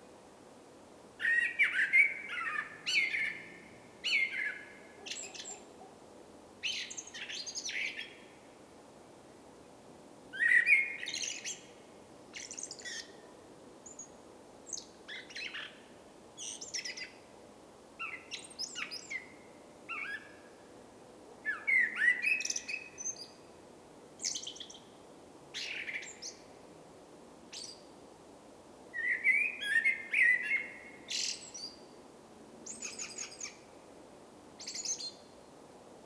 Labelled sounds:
Common Blackbird (Turdus merula)
- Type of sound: song